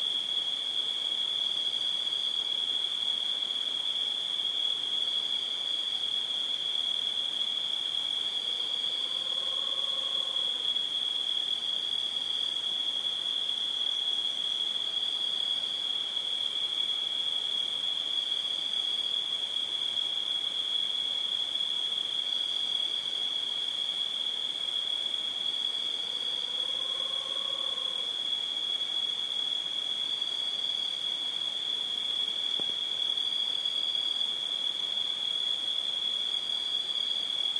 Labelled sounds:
West Peruvian Screech Owl (Megascops roboratus)
- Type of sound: song